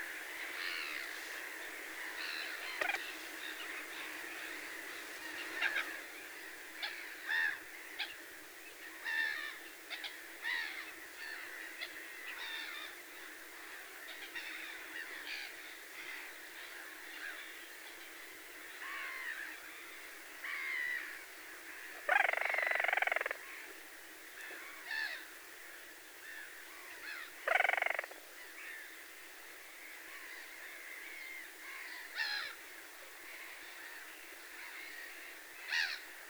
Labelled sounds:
Little Crake (Zapornia parva)
- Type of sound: song